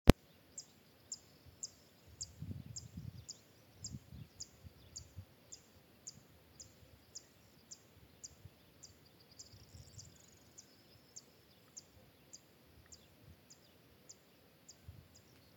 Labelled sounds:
Zitting Cisticola (Cisticola juncidis)
- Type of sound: flight call
- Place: Castelsilano, Province of Crotone, Calabria, Italy
- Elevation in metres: 190
- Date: 2024-04-30 16:24